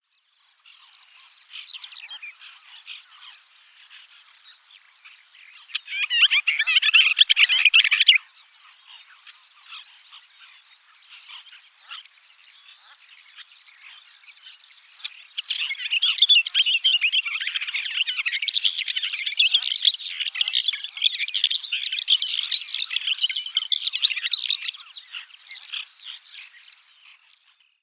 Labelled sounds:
Booted Warbler (Iduna caligata)
- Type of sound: call, song
- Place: Temirastau lake, Aqmola province, Kazakhstan
- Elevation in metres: 320
- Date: 2013-05-15 08:30